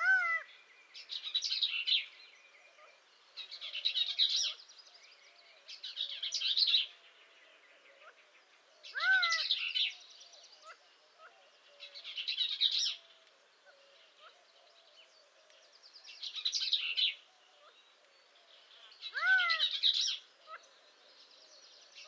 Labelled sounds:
Gambel's Quail (Callipepla gambelii)